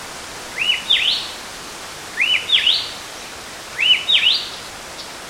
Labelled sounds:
Hawaii Elepaio (Chasiempis sandwichensis)
- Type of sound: song
- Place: Kipuka Ki, Mauna Loa rd, Hawaii (Big island), United States
- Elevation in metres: 1300
- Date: 2017-08-13 09:20
- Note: The same call can also be heard in the background of XC385556. Sony PCM-M10 internal microphones with Reinhardt windscreen